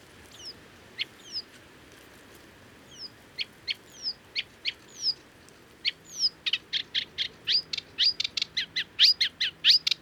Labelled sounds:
Eurasian Reed Warbler (Acrocephalus scirpaceus)
- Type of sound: song